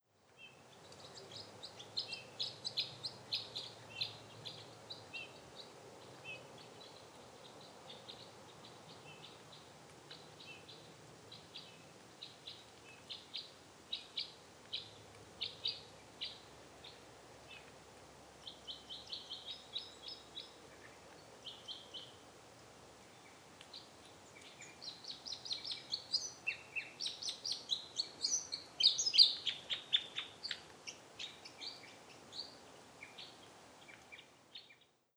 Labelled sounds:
Red Crossbill (Loxia curvirostra)
- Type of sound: excitement call, flight call
- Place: Vindeln, Vindeln Municipality, Västerbottens län, Sweden
- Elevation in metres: 170
- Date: 2022-01-24 09:00